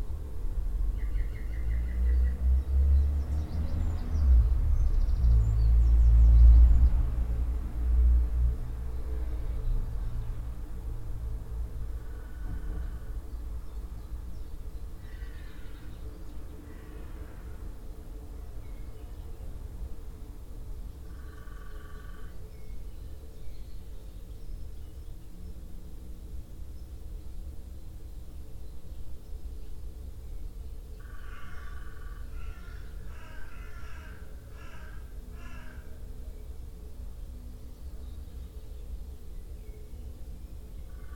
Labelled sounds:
Lesser Spotted Woodpecker (Dryobates minor)
- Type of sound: drumming